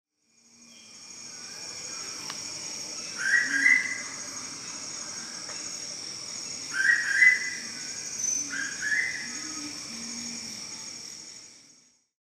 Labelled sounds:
Hooded Pitta (Pitta sordida)
- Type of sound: song
- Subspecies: novaeguineae
- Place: near Malagufuk, Klasow Valley, Sorong, Papua Barat, Indonesia
- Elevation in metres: 100
- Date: 2019-08-19 07:00